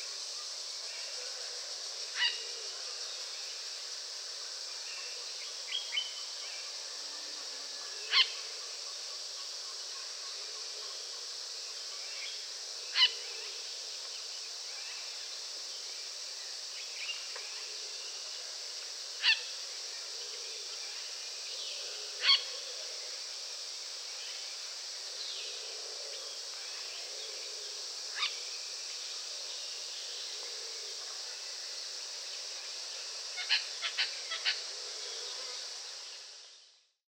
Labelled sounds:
Long-tailed Parakeet (Psittacula longicauda)
- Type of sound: call